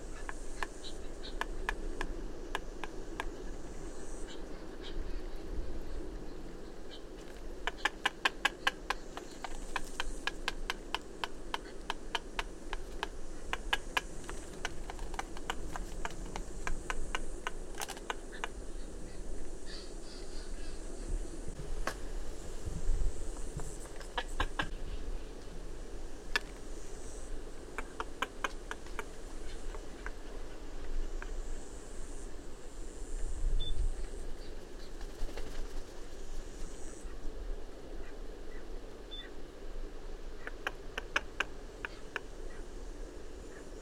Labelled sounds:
Brown Booby (Sula leucogaster)